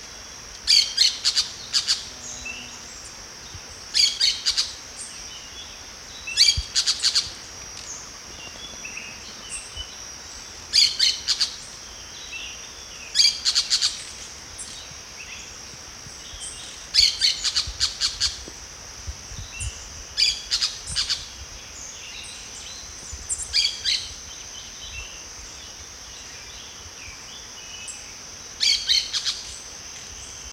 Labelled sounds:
Orange-chinned Parakeet (Brotogeris jugularis)
- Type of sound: birds near nests